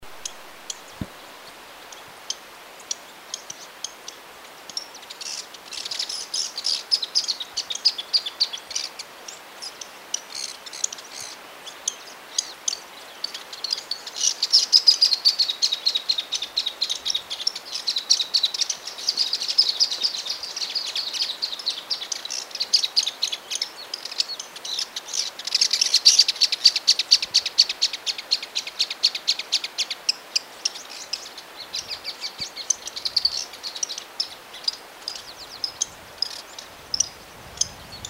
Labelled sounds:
Streak-fronted Thornbird (Phacellodomus striaticeps)
- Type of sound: call, song
- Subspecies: striaticeps
- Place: Yavi, Jujuy, Argentina
- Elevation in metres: 3550
- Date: 2009-03-11
- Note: single bird with contact notes joined by several more loudly singing together